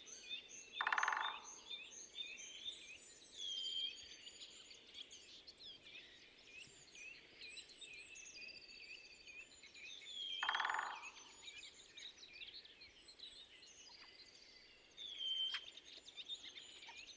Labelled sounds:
Great Spotted Woodpecker (Dendrocopos major)
- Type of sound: drumming